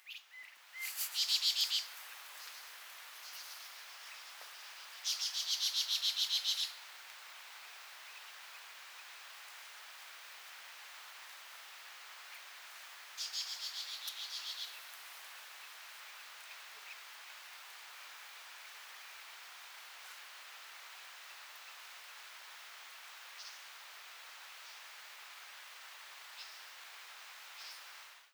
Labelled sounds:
Streaked Barwing (Actinodura souliei)
- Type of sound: call
- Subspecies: souliei
- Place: Yaan, Sichuan, China
- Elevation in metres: 1700
- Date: 2023-01-10 9:47